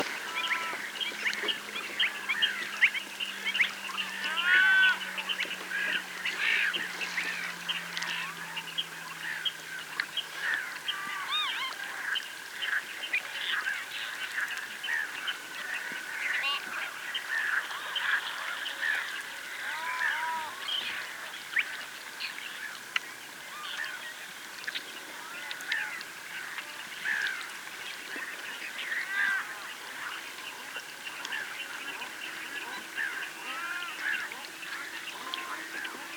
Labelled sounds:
Spotted Crake (Porzana porzana)
- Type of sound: song
- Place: Saint-Joachim, Loire-Atlantique, Pays de la Loire, France
- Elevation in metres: 0
- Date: 2019-06-09 01:00